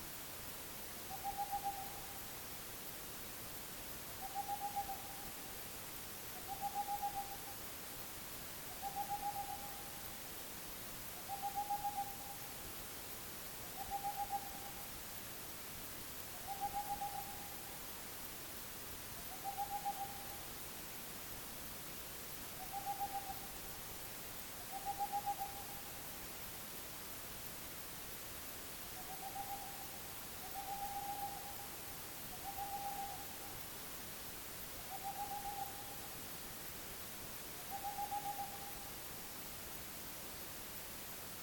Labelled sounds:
Boreal Owl (Aegolius funereus)
- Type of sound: song